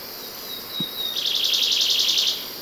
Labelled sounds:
Cinnamon Bracken Warbler (Bradypterus cinnamomeus)
- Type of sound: song
- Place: Vikongwa camp and general area, Ndundulu, Udzungwa Mts, Tanzania
- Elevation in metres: 1385
- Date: 2018-11-02 08:43